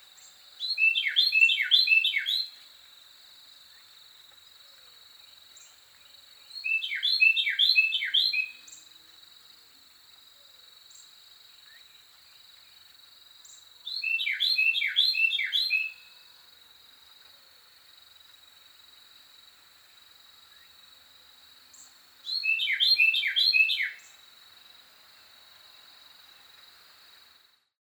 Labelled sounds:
Carolina Wren (Thryothorus ludovicianus)
- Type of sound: song